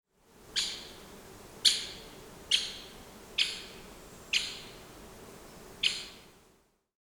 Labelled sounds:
Great Spotted Woodpecker (Dendrocopos major)
- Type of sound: call
- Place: Sainte-Colombe-sur-Guette, Aude, Occitanie, France
- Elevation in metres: 1400
- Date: 2022-10-30 16:55
- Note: High-pass filtered. r05 + stereo clippy em172